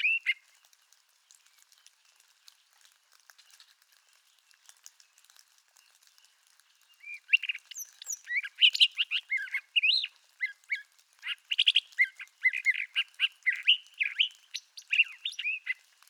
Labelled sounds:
Curve-billed Thrasher (Toxostoma curvirostre)
- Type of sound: song